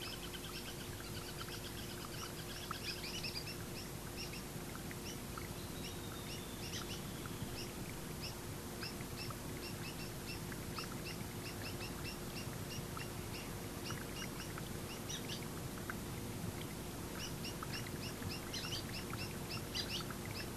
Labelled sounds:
Creamy-crested Spinetail (Cranioleuca albicapilla)